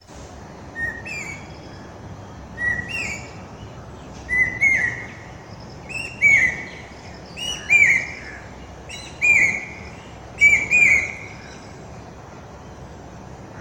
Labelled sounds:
Common Hawk-Cuckoo (Hierococcyx varius)
- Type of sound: call
- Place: Chennai Snake Park (near Chennai), Chennai, Tamil Nadu, India
- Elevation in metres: 10
- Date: 2022-01-07 09:00